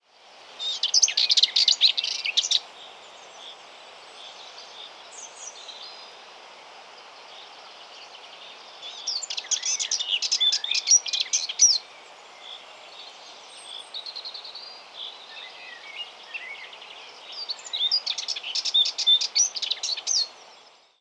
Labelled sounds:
Eastern Subalpine Warbler (Curruca cantillans)
- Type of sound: song
- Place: Trilla, Pyrénées-Orientales, Occitanie, France
- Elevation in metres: 440
- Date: 2020-05-23 11:10